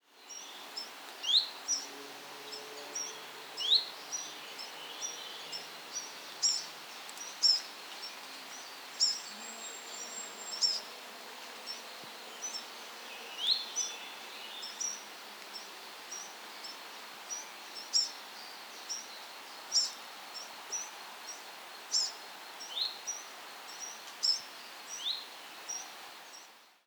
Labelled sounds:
Common Chiffchaff (Phylloscopus collybita)
- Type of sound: alarm call, begging call
- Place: Gemeinde Schlins (near Schlins), Feldkirch, Vorarlberg, Austria
- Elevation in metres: 550
- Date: 2021-07-04 10:00